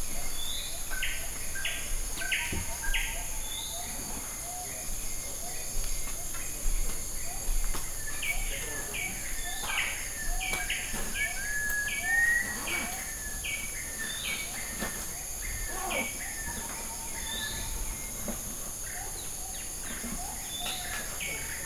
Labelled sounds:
Sooty-capped Babbler (Malacopteron affine)
- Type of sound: song